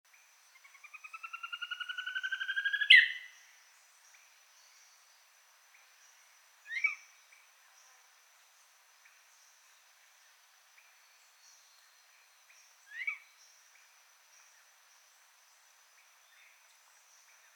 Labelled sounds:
Greyish Mourner (Rhytipterna simplex)
- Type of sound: call, song
- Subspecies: frederici
- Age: adult
- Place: Sadiri Lodge, Bolivia
- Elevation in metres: 900
- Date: 2023-11-04 16:03
- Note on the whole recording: in response to playback; in the subcanopy, 20 m up